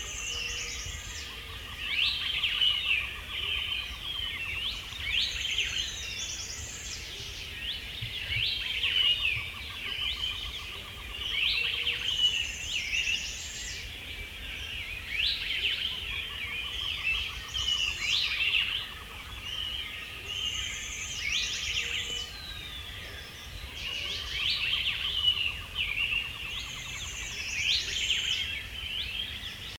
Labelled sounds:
Streaked Flycatcher (Myiodynastes maculatus)
- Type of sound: dawn song